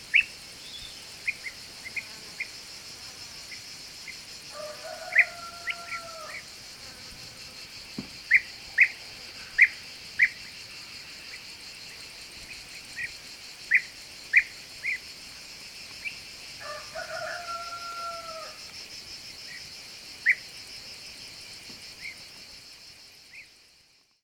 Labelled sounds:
European Bee-eater (Merops apiaster)
- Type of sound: call